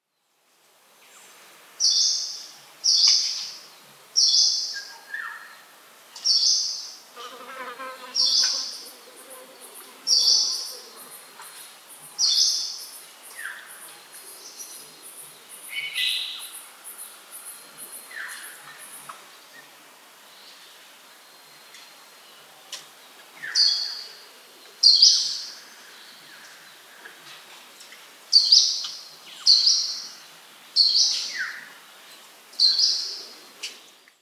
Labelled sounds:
Hume's Leaf Warbler (Phylloscopus humei)
- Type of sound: song
- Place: Bardia National Park, Bheri, Mid-Western Region, Nepal
- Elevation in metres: 160
- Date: 2013-01-12 15:30